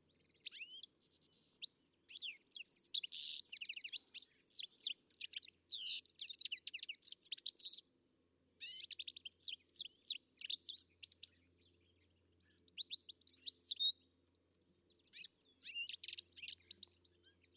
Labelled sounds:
European Goldfinch (Carduelis carduelis)
- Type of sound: song